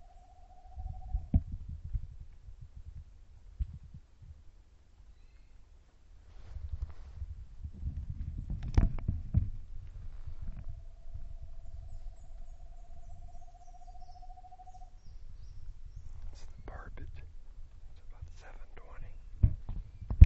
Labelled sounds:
Undulated Antpitta (Grallaria squamigera)
- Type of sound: song